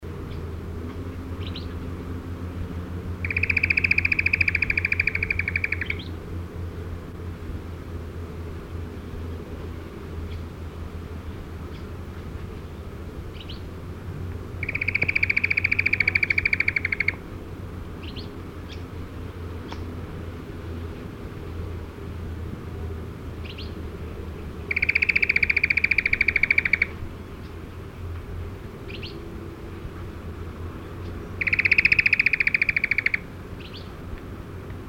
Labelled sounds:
Elegant Crescentchest (Melanopareia elegans)
- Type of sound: alarm call
- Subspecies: elegans
- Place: Guayas: Colinas de Engunga, Ecuador
- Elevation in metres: 150
- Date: 1992-07-24 08:30